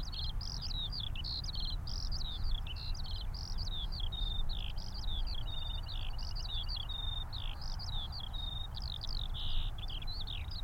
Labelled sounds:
Eurasian Skylark (Alauda arvensis)
- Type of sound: song